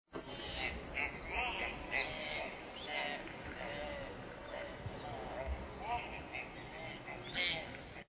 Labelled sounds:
Black-collared Hawk (Busarellus nigricollis)
- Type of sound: call, song
- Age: adult
- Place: Along Río Guaycurú, Bermejo Department, Chaco Province, Argentina
- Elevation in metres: 60
- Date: 2000-10-17 06:30
- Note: Call or song of one perched hawk